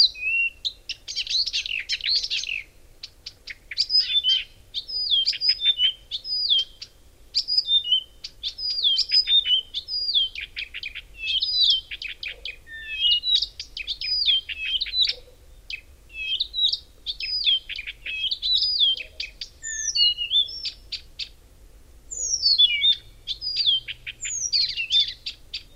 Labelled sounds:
Blyth's Reed Warbler (Acrocephalus dumetorum)